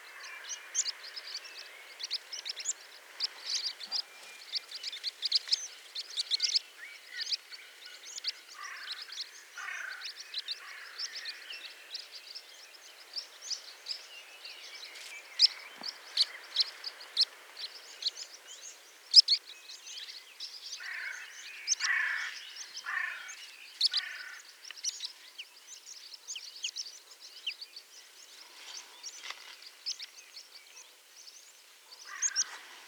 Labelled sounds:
Meadow Pipit (Anthus pratensis)